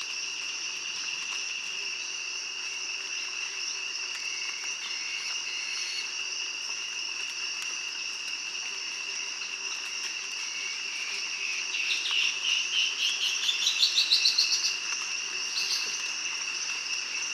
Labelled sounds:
Dusky-throated Antshrike (Thamnomanes ardesiacus)